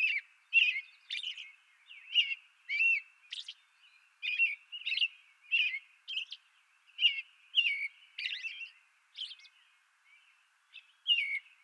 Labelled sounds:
American Robin (Turdus migratorius)
- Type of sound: dawn song